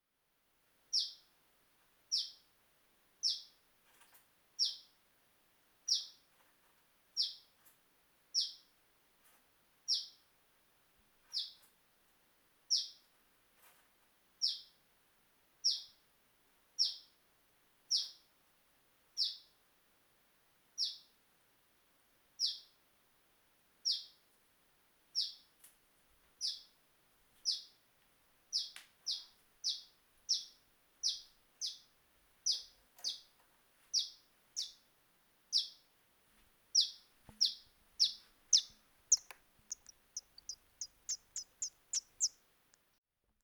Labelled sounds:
Common Tailorbird (Orthotomus sutorius)
- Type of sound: begging call
- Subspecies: maculicollis
- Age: nestling
- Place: Ban Vatnak, Vientiane Prefecture, Laos
- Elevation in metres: 180
- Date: 2021-06-19 14:00
- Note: Juv. c. 3-4 days old, taken in after it had fallen out of the nest and no longer fed by parents. Regular begging call; from 0:39 a higher pitched rapid call while opening its beak to be fed